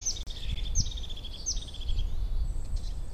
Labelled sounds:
European Crested Tit (Lophophanes cristatus)
- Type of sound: call
- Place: Dahme-Spreewald (near Heidesee), Brandenburg, Germany
- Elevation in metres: 30
- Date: 2014-04-07 15:40